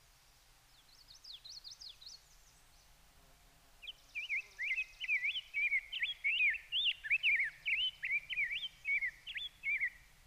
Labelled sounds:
Rose-breasted Grosbeak (Pheucticus ludovicianus)
- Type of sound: song